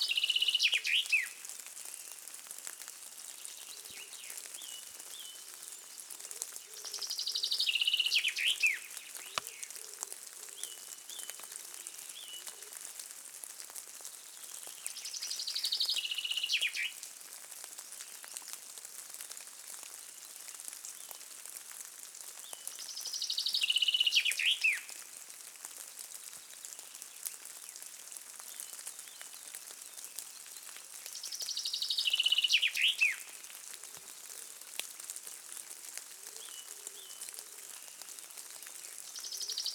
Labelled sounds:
Common Chaffinch (Fringilla coelebs)
- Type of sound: song